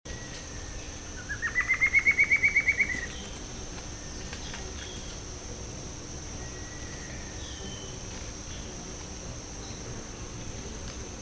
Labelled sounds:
Rusty-breasted Antpitta (Grallaricula ferrugineipectus)
- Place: Vereda Los Bohíos, Hacienda Tintiná, Cuenca río Tapias, Guadual y borde de cañada, Colombia
- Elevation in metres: 830
- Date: 2002-03-02